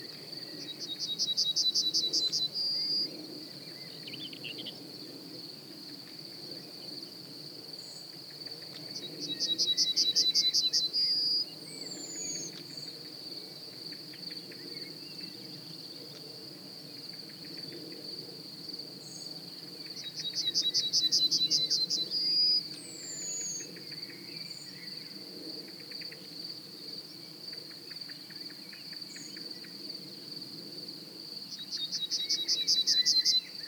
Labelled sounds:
Yellowhammer (Emberiza citrinella)
- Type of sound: song
- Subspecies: citrinella
- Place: Anterrieux, Cantal, Auvergne-Rhône-Alpes, France
- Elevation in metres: 1000
- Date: 2016-06-05 20:30
- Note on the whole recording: Same bird as XC333113. High-pass filtered (1000Hz, 6dB)